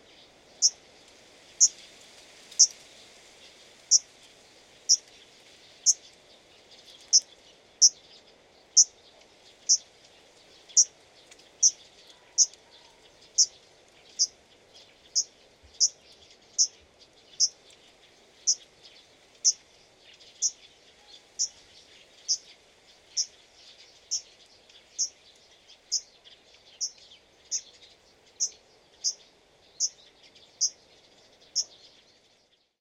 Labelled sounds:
Arctic Warbler (Phylloscopus borealis)
- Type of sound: call